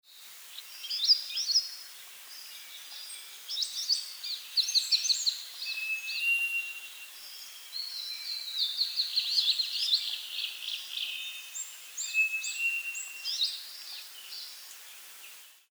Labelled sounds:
African Shrike-flycatcher (Megabyas flammulatus)
- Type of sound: call
- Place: Budongo Forest, Uganda
- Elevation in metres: 1100
- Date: 2015-03-13 10:42